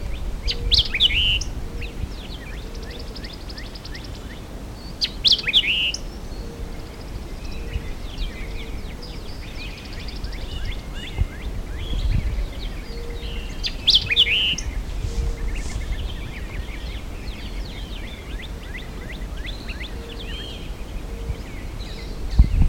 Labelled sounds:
White-eyed Vireo (Vireo griseus)
- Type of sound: song